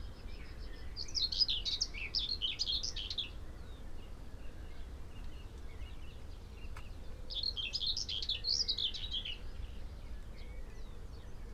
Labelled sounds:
Common Chiffchaff (Phylloscopus collybita)